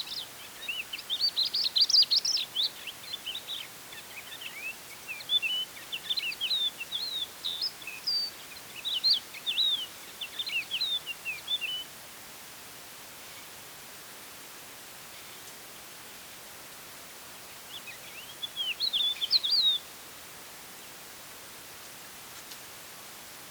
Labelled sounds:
Thekla's Lark (Galerida theklae)